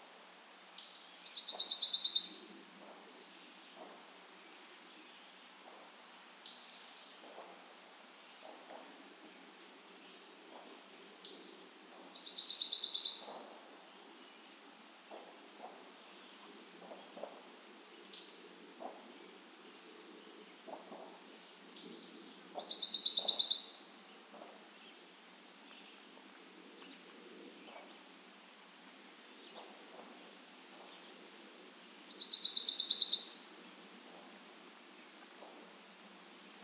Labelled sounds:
Cerulean Warbler (Setophaga cerulea)